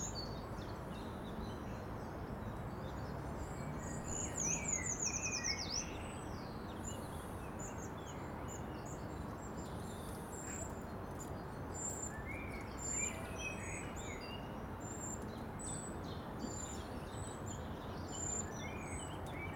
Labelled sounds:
Eurasian Treecreeper (Certhia familiaris)